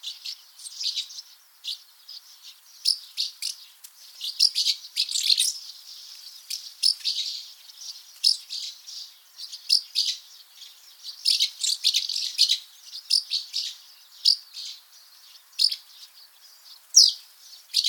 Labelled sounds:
Common House Martin (Delichon urbicum)